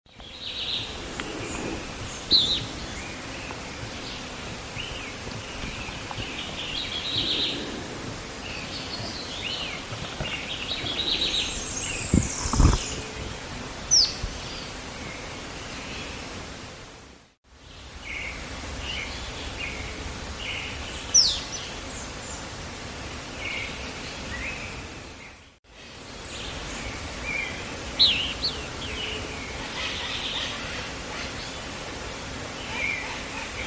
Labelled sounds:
Greenish Elaenia (Myiopagis viridicata)
- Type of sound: calls
- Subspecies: viridicata
- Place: Salta: Quebrada de la Horqueta 3, Argentina
- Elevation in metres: 1100
- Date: 2022-12-18 07:45